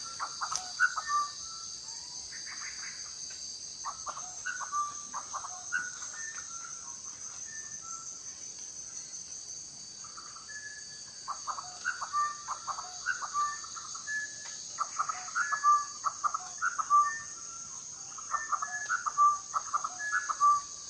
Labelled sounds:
Song Wren (Cyphorhinus phaeocephalus)
- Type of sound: song
- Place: Pipeline Road, Soberania National Park, Panama
- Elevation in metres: 70
- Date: 2020-08-04 08:46
- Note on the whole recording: Continuation of the fighting wrens I recorded in XC610438. I followed the wrens about 25 m from where the fight was, and some were still singing. I was closer to this group than I was to the other group (I didn't want to disturb the fighting wrens before)